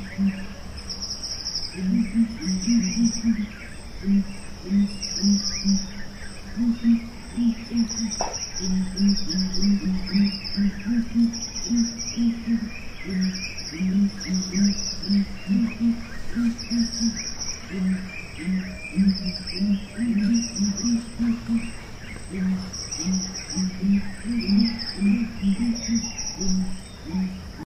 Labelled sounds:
Southern Ground Hornbill (Bucorvus leadbeateri)
- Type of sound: call